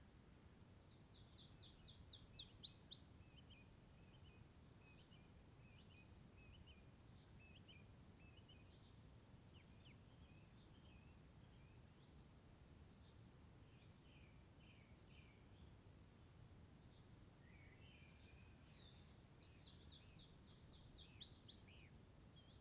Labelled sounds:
Iberian Chiffchaff (Phylloscopus ibericus)
- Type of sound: song
- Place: Great Britain (near Newburgh), Aberdeenshire, Scotland, United Kingdom
- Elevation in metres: 10
- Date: 2019-05-20 15:00